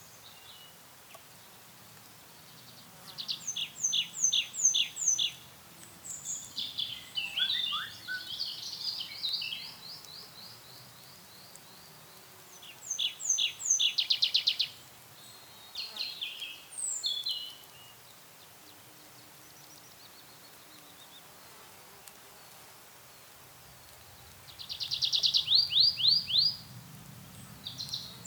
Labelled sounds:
Tree Pipit (Anthus trivialis)
- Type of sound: song